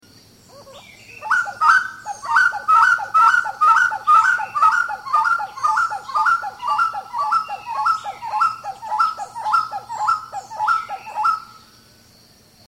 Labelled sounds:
Rufous-fronted Wood Quail (Odontophorus erythrops)
- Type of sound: song
- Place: Ecuador Buenaventura Reserve, El Oro, Ecuador
- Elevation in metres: 550
- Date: 2006-01-05 5:55